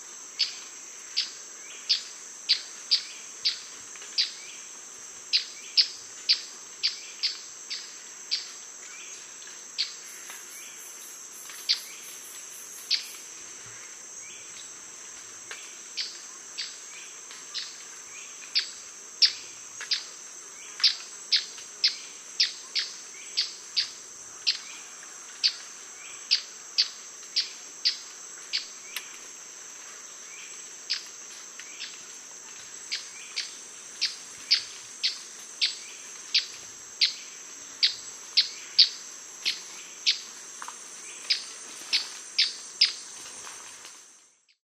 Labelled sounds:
Orinoco Softtail (Thripophaga cherriei)
- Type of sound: call